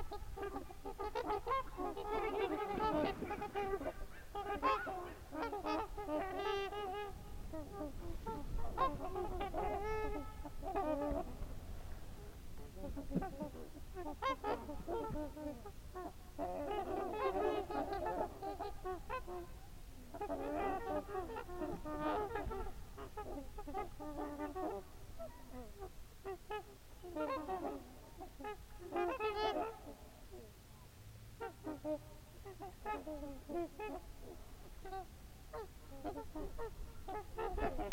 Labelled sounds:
Trumpeter Swan (Cygnus buccinator)
- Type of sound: call